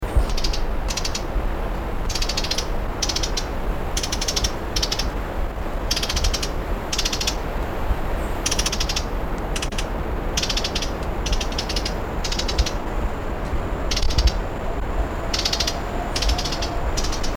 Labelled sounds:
White-breasted Wood Wren (Henicorhina leucosticta)
- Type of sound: call
- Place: Bombuscaro, Podocarpus, Ecuador
- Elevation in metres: 1000
- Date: 2005-04-18 11:00